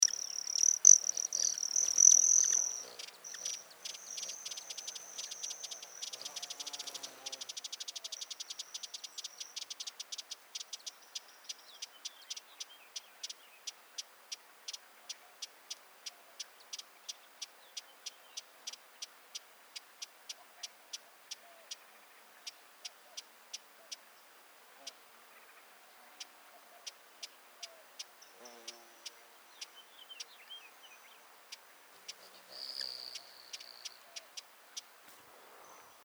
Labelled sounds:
Broad-billed Hummingbird (Cynanthus latirostris)
- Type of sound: extended rattle
- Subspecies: magicus
- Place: Portal, Arizona, United States
- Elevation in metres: 1400
- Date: 2013-04-24 17:14
- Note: perched low inside a mesquite while giving this rattle; regrettable Broad-tailed Hummingbird male taking off, partly overlapping the start